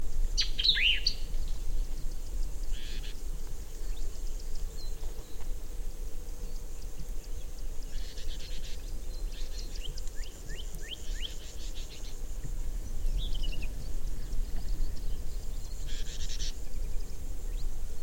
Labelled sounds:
White-eyed Vireo (Vireo griseus)
- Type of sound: song
- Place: General Bravo, Nuevo León, Mexico
- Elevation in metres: 260
- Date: 2017-07-17 10:00